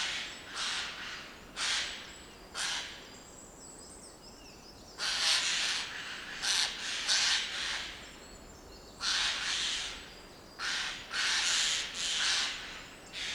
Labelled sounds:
Eurasian Jay (Garrulus glandarius)
- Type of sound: call